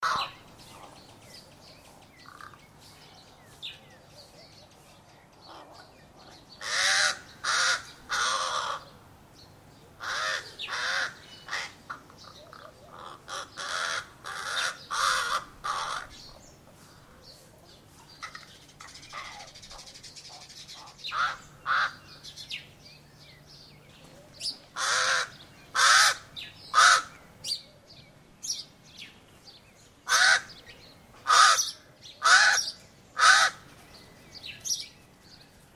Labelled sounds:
Pied Crow (Corvus albus)
- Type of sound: call
- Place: Bujumbura, Buterere, Bujumbura Mairie, Burundi
- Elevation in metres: 800
- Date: 2013-04-16 09:30